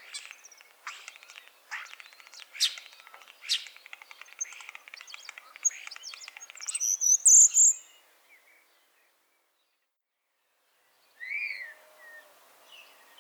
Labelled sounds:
Common Starling (Sturnus vulgaris)
- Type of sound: song